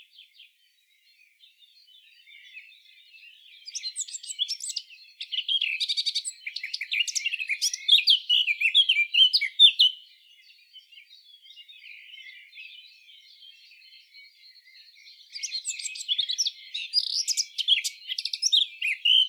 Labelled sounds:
Eurasian Blackcap (Sylvia atricapilla)
- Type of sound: song